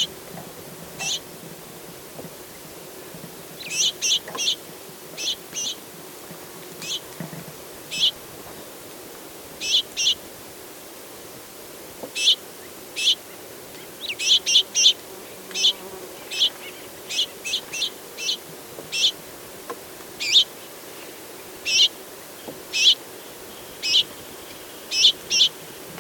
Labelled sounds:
House Finch (Haemorhous mexicanus)
- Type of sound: begging call